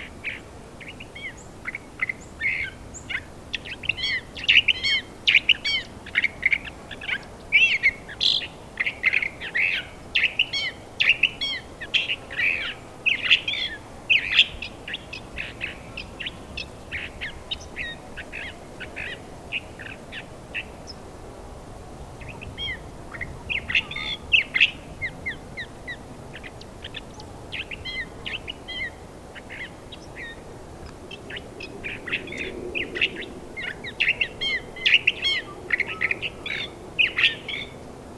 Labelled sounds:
California Thrasher (Toxostoma redivivum)
- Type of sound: song